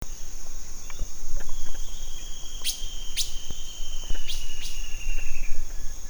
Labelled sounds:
Amazonian Grosbeak (Cyanoloxia rothschildii)
- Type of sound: call
- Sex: male
- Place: Ramal Icuriã, Assis Brasil, Acre, Brazil
- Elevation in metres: 320
- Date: 2013-06-26 08:00